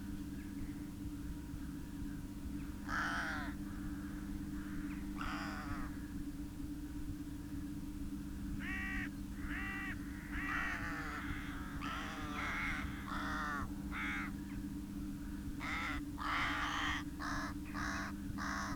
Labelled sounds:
Rook (Corvus frugilegus)